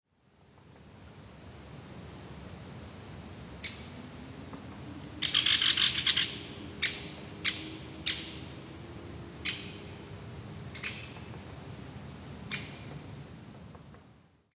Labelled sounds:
Great Spotted Woodpecker (Dendrocopos major)
- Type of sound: call
- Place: Naturpark Stromberg-Heuchelberg, Baden-Württemberg, Germany
- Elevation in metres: 380
- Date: 2015-09-12
- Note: Early evening in mixed forest